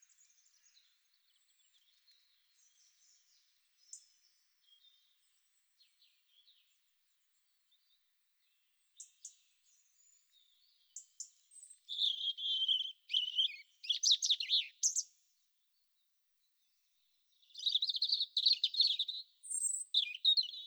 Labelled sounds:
European Robin (Erithacus rubecula)
- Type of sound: dawn song